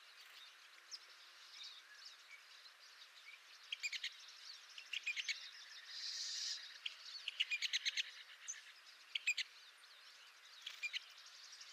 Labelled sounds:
Pine Siskin (Spinus pinus)